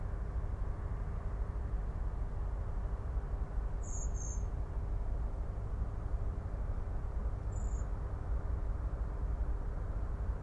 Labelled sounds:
Common Blackbird (Turdus merula)
- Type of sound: nocturnal flight call
- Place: Jarrow, County Durham, Great Britain, United Kingdom
- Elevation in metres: 30
- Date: 2020-11-07 22:26